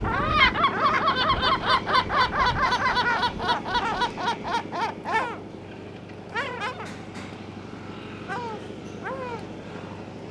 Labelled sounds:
Yellow-legged Gull (Larus michahellis)
- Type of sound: song
- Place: Santa Maria (near Tavira), Tavira, Faro, Portugal
- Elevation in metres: 0
- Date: 2019-02-28 10:48